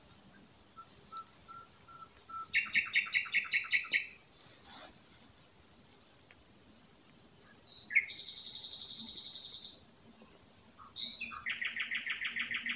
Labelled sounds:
Thrush Nightingale (Luscinia luscinia)
- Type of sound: song
- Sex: male
- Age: adult
- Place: Stockelsdorf-Dissau Mühle (near Stockelsdorf), Schleswig-Holstein, Germany
- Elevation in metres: 40
- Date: 2023-05-31 00:30
- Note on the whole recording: at night in a boundary hedge, a second one close singing in duett with this one